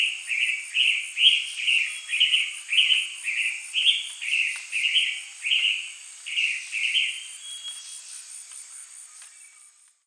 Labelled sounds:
Yellow-bellied Bulbul (Alophoixus phaeocephalus)
- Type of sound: song
- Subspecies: phaeocephalus
- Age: adult
- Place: Mersing (near Jementah), Johor, Malaysia
- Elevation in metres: 50
- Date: 2018-03-10 08:00